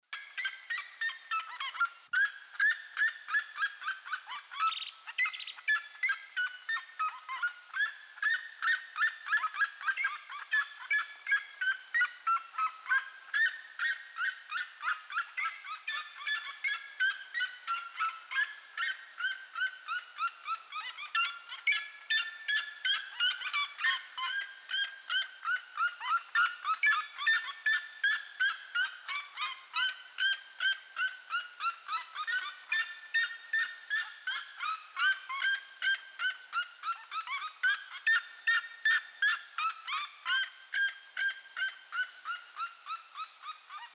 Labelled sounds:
Red-legged Seriema (Cariama cristata)
- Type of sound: song
- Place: 3km southeast of Palomitas, Salta, Argentina
- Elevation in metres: 900
- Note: Both species of Seriema were present, and I did not see these calling. The vocalisations seem to fit Red-legged better than Black-legged and the ID is based on this. Location approx. Seen near Palomitas Date approx